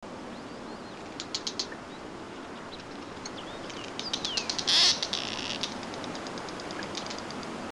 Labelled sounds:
Wren-like Rushbird (Phleocryptes melanops)
- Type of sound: song
- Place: Huacarpay lake and wetlands - Cusco, Peru
- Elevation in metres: 3080
- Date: 2008-08-13 07:00